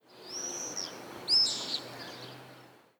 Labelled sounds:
Pallid Swift (Apus pallidus)
- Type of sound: flight call
- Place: Cordes-sur-Ciel, Tarn, Occitanie, France
- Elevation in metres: 280
- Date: 2018-05-08 07:50
- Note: Close to the nest (1 breeding pair in 2018)